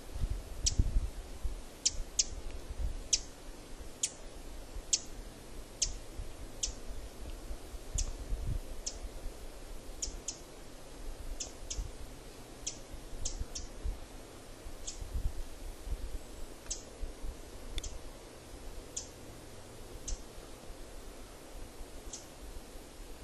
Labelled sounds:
Pacific Wren (Troglodytes pacificus)
- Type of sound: call